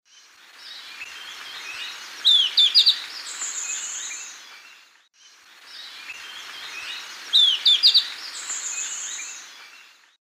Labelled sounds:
Golden-faced Tyrannulet (Zimmerius chrysops)
- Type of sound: call
- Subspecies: chrysops
- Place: Carchi: Maldonado road, Ecuador
- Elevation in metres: 1550
- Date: 2002-02-03 06:30